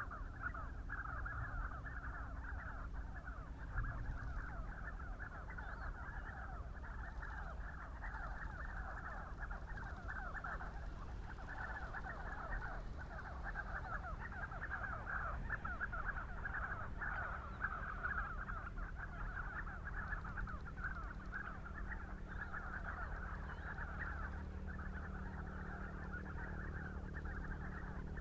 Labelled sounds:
Spotted Sandgrouse (Pterocles senegallus)
- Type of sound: call